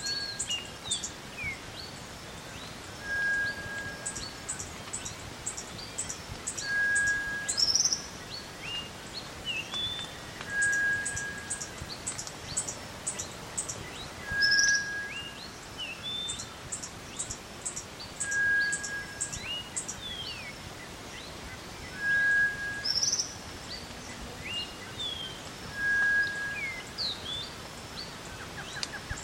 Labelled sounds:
Cinereous Tinamou (Crypturellus cinereus)
- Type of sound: song